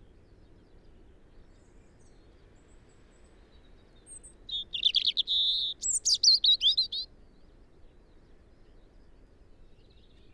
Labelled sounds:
European Robin (Erithacus rubecula)
- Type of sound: song